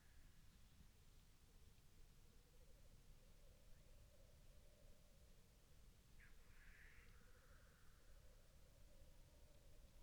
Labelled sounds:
Black Grouse (Lyrurus tetrix)